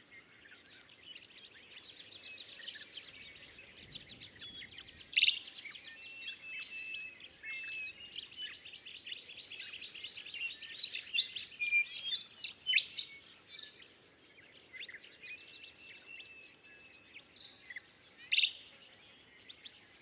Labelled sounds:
Rufous Songlark (Cincloramphus mathewsi)
- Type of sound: song